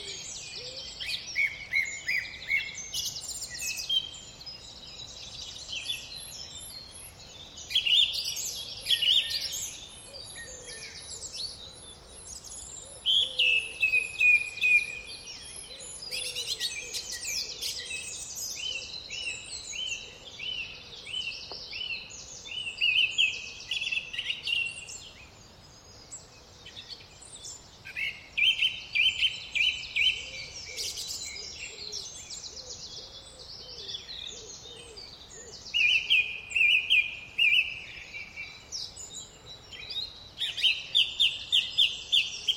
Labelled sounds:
Song Thrush (Turdus philomelos)
- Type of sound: song